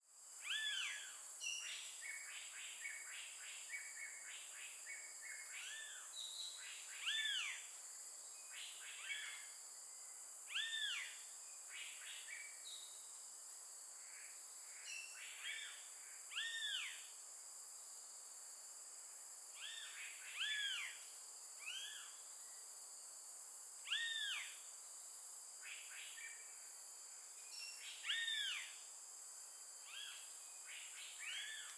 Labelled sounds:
Banded Broadbill (Eurylaimus javanicus)
- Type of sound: call
- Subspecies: pallidus
- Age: adult
- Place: Taman Botani Shah Alam, Selangor, Malaysia
- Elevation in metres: 50
- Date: 2022-12-28 09:30